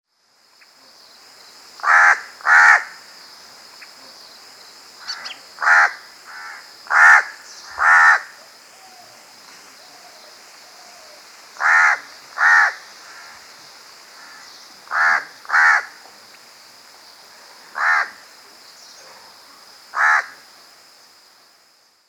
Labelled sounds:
Indian Jungle Crow (Corvus culminatus)
- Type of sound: song
- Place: Nagarhole National Park, Karnataka, India
- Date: 2002-11-22